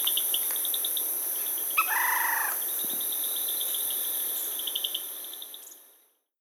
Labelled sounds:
Lineated Woodpecker (Dryocopus lineatus)
- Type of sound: call
- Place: Napo: V.Sumaco: "Wild Sumaco Lodge" (500 m N), Ecuador
- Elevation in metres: 1500
- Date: 2017-10-18 17:30